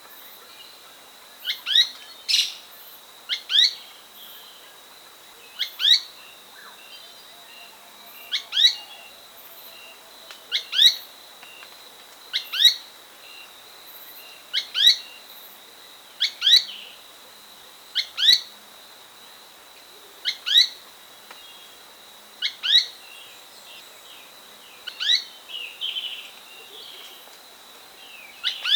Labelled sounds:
Azara's Spinetail (Synallaxis azarae)
- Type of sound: song